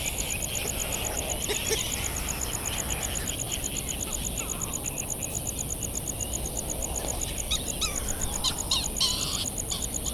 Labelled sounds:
Bonin Petrel (Pterodroma hypoleuca)